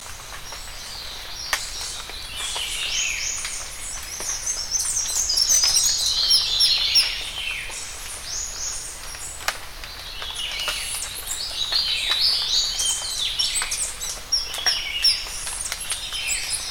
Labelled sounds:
Paria Whitestart (Myioborus pariae)
- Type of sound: song
- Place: Paria peninsula hills, Sucre, Venezuela
- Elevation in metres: 600
- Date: 1994-04-01
- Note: ID certainty 100%. Hardly audible in the background. (Archiv. tape 9 side A track 19 seq. A)